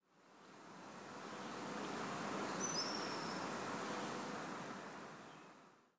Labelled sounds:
Common Sandpiper (Actitis hypoleucos)
- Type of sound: call, flight call, nocturnal flight call
- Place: Tianlin Community, Shanghai, China
- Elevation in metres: 10
- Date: 2023-05-08 00:07